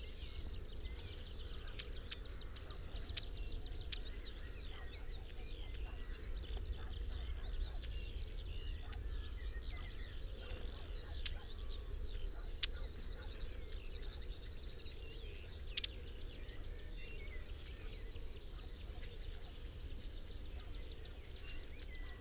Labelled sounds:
Long-tailed Tit (Aegithalos caudatus)
- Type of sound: call
- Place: Ryedale District (near Weaverthorpe), North Yorkshire, England, United Kingdom
- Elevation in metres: 110
- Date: 2018-06-01 05:24
- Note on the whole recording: Long-tailed tit calls ... not filtered ... parabolic ... background noise ... adults feeding nestlings ... faintly